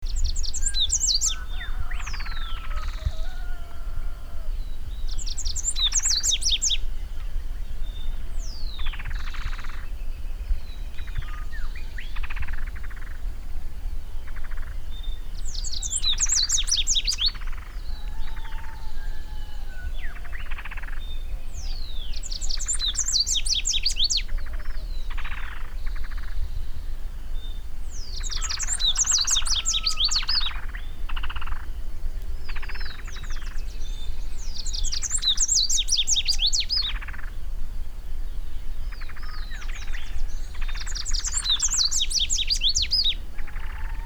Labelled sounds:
Yellow-bellied Seedeater (Sporophila nigricollis)
- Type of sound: song
- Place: Distrito Metropolitano de Quito, Pichincha, Parroquia Nanegalito, Nueva Granada, Hacienda Los Yumbos, Ecuador
- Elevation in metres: 1600
- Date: 2021-02-16 06:17